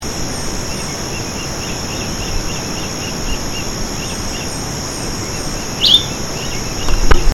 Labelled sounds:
Chivi Vireo (Vireo chivi)
- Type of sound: song
- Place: Sabanalarga, Antioquia, Colombia
- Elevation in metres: 750
- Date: 2017-06-17 08:00